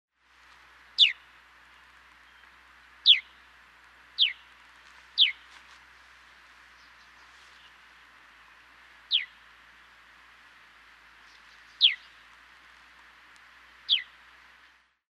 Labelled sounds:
Swainson's Sparrow (Passer swainsonii)
- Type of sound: call
- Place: Jemma Valley, Ethiopia
- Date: 2015-12-01 17:00